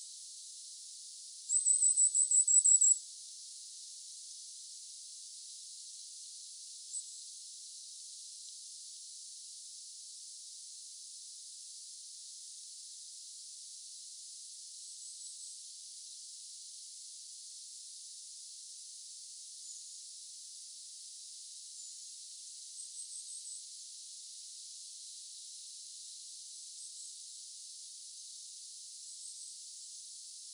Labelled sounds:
Goldcrest (Regulus regulus)
- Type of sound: call